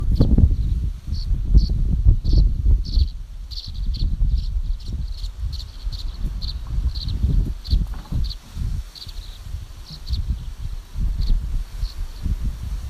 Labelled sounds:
Tree Swallow (Tachycineta bicolor)
- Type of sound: begging call, call
- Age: juvenile
- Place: Diamond, Harney County, Oregon, United States
- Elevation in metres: 2200
- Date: 2016-07-19 11:45